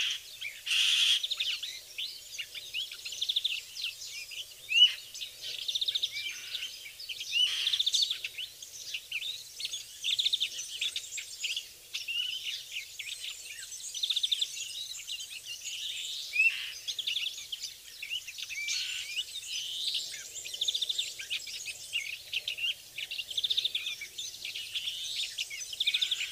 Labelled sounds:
Black-winged Kite (Elanus caeruleus)